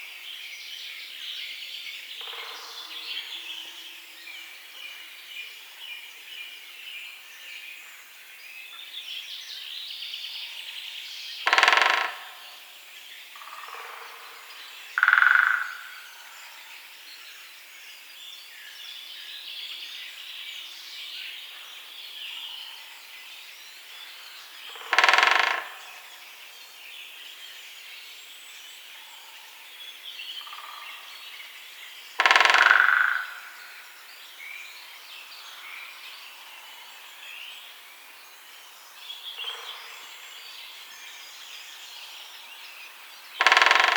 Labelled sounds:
Great Spotted Woodpecker (Dendrocopos major)